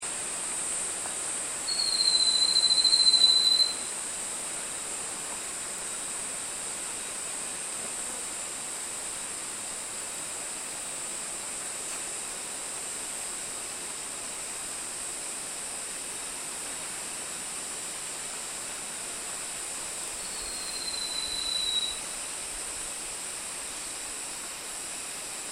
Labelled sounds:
Grey-throated Babbler (Stachyris nigriceps)
- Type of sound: song
- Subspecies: davisoni
- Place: Bukit Fraser, border of Pahang and Selangor, Malaysia
- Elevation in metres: 1250
- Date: 2010-03-11 15:00